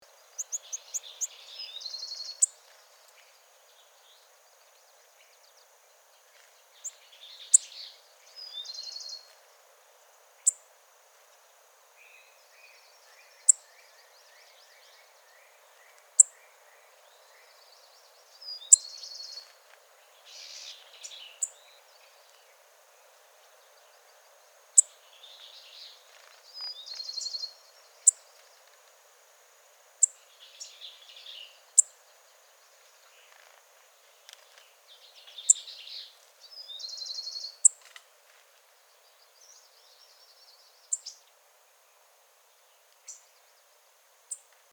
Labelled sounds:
Lucy's Warbler (Leiothlypis luciae)
- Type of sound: call
- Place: Arivaca Cienega, Pima Co., Arizona, United States
- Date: 2009-05-22 11:00